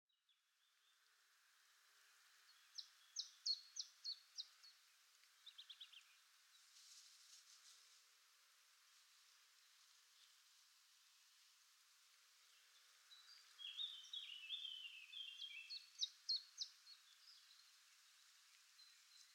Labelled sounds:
Iberian Chiffchaff (Phylloscopus ibericus)
- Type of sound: imitation, song, subsong, mimicry of the common chiffchaff
- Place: Déhès Woods (near Le Haillan), Gironde, Nouvelle-Aquitaine, France
- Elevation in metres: 20
- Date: 2021-03-27 13:30